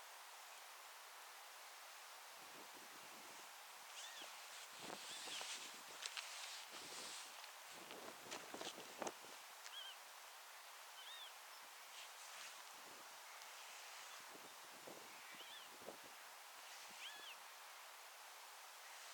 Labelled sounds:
Western Marsh Harrier (Circus aeruginosus)